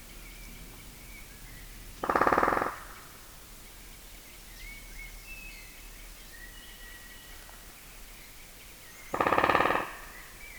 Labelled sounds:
Great Spotted Woodpecker (Dendrocopos major)
- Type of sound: drumming